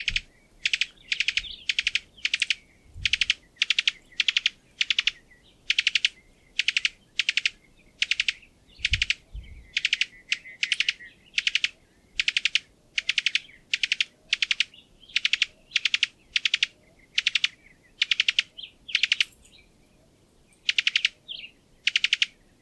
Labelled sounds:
Cuban Tody (Todus multicolor)
- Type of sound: song
- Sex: male
- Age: adult
- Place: Quiñones, Rafael Freyre, Holguín, Cuba
- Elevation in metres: 60
- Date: 2021-05-01 11:07
- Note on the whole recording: two males calling one alpha and the other quiter but calling eventually, one female in the middle. Xeromorphic ticket vegetation over serpentine rock